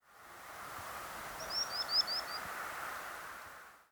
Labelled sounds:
Common Sandpiper (Actitis hypoleucos)
- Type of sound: flight call
- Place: Cabanas de Tavira (near Tavira), Tavira, Faro, Portugal
- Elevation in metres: 0
- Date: 2020-01-13 17:29
- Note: Recorder: Zoom H1n. Windscreen: Zoom WSU-1 Editing: Audacity (High-pass filter 3000Hz/6dB, sound normalized to -3dB)